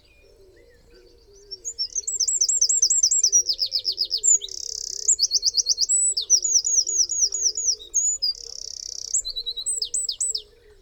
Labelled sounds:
Eurasian Wren (Troglodytes troglodytes)
- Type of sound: song